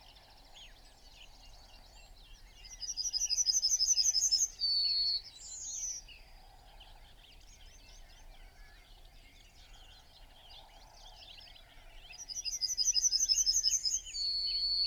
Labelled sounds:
Yellowhammer (Emberiza citrinella)
- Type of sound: song